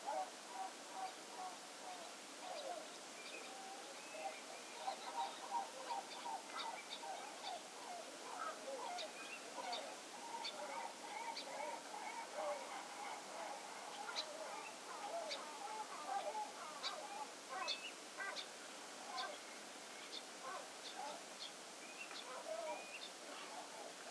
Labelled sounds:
Sanderling (Calidris alba)
- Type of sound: call, flight call, nocturnal flight call
- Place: Knott End-on-Sea, Fylde, Lancashire, England, United Kingdom
- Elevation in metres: 0
- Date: 2018-08-30 04:23